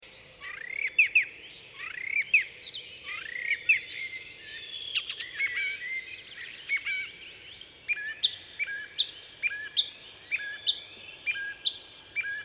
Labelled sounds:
Song Thrush (Turdus philomelos)
- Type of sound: song
- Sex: male
- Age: adult
- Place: Helgøya, Ringsaker, Hedmark, Norway
- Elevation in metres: 280
- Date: 2021-05-13 16:51